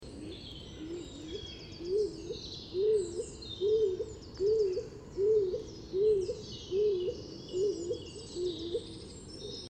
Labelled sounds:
Stock Dove (Columba oenas)
- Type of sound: song
- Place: London Borough of Haringey (near London), Greater London, England, United Kingdom
- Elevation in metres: 80
- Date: 2019-02-23 07:00